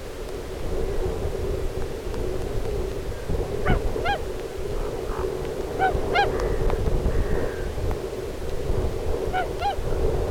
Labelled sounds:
Tundra Swan (Cygnus columbianus)